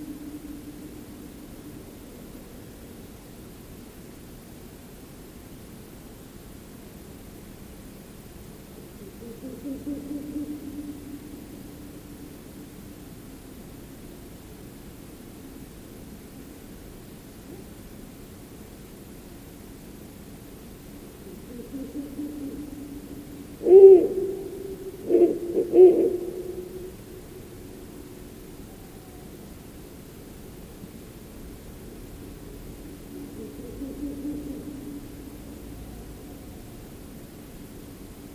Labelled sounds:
Ural Owl (Strix uralensis)
- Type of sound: song